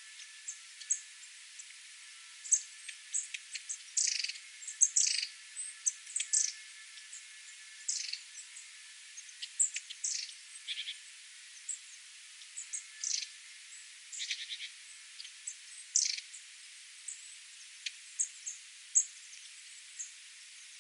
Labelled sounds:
Long-tailed Tit (Aegithalos caudatus)